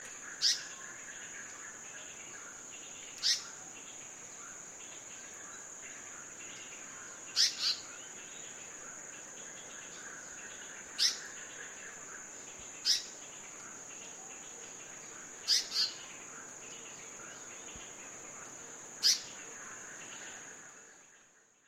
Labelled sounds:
African Paradise Flycatcher (Terpsiphone viridis)
- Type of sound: call
- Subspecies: ferreti
- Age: adult
- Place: Forêt classée du Mont Tonkoui, Man, Montagnes District, Ivory Coast
- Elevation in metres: 1100
- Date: 2022-01-24 09:00